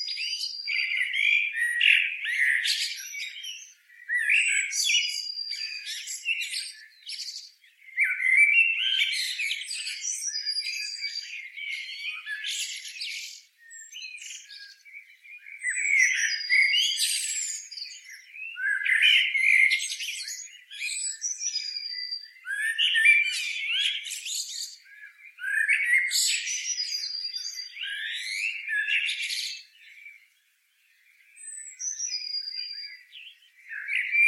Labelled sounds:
Common Blackbird (Turdus merula)
- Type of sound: song